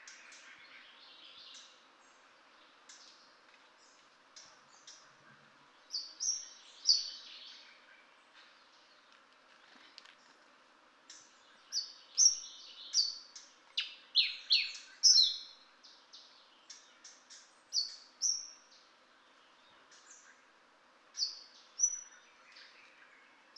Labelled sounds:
White-tailed Crested Flycatcher (Elminia albonotata)
- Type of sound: song